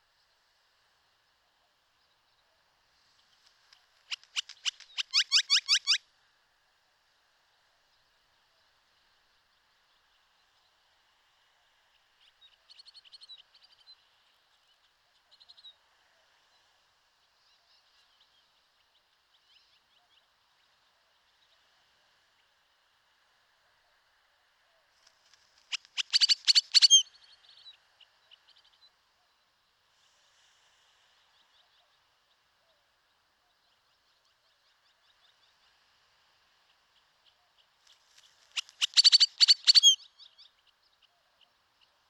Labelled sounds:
Great-tailed Grackle (Quiscalus mexicanus)